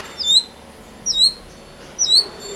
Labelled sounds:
Crested Goshawk (Accipiter trivirgatus)
- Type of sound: call
- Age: adult
- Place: Pasir Ris Park, Singapore
- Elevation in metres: 10
- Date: 2022-02-26 09:54